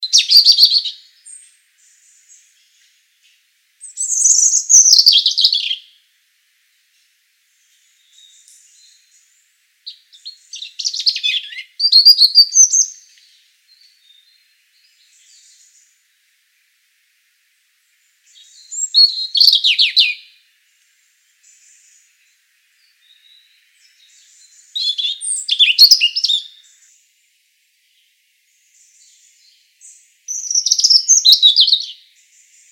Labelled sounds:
European Robin (Erithacus rubecula)
- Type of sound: song
- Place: Overijse Abstraat (near Overijse), Brabant Flamand, Région Flamande, Belgium
- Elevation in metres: 60
- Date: 2020-09-15 20:00